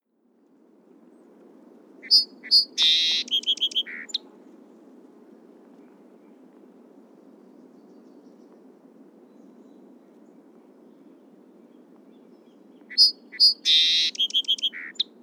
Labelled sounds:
Song Sparrow (Melospiza melodia)
- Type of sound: song
- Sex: male
- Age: adult
- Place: Los Osos, Montana de Oro State Park, Coon Creek Trail, California, United States
- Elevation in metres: 50
- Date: 2020-05-21 8:55
- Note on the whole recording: Bird singing from tree above trail. Two song types: 1) 0:01.9 x28 reps, 2) 6:01.0 x12 reps . Bird singing before I started recording, and flew off at end, but continued singing. (Sennheiser ME62 omni mic, 24 inch Roché parabola, Marantz PMD 661)